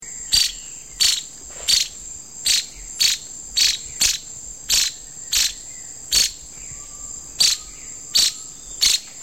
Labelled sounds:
White-browed Antbird (Myrmoborus leucophrys)
- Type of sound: alarm call
- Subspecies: leucophrys
- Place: Behind the aserraderos, Riberalta, Beni, Bolivia
- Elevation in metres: 135
- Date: 1995-06-15 17:30